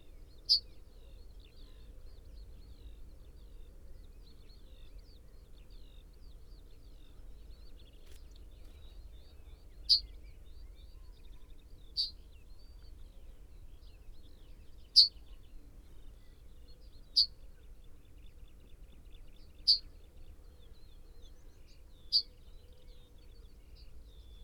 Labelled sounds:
Yellowhammer (Emberiza citrinella)
- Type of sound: call